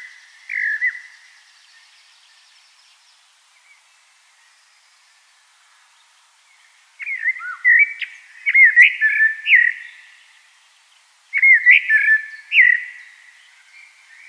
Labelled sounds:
Common Blackbird (Turdus merula)
- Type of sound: song